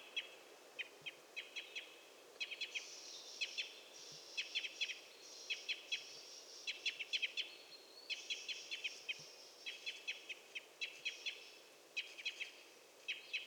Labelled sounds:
Red Crossbill (Loxia curvirostra)